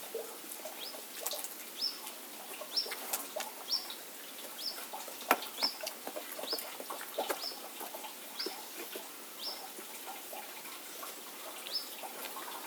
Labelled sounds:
Common Chiffchaff (Phylloscopus collybita)
- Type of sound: call
- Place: Ervedal, Avis, Portalegre, Portugal
- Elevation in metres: 200
- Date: 2024-01-01 10:00